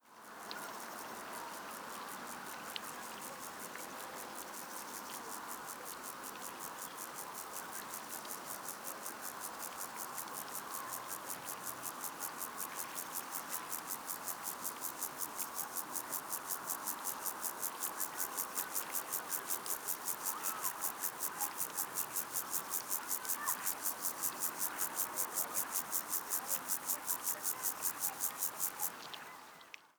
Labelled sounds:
Heath Grasshopper (Chorthippus vagans)
- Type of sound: song
- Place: Sierra Norte (near Lozoya), Madrid, Comunidad de Madrid, Spain
- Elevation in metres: 1100
- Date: 2018-08-04 16:00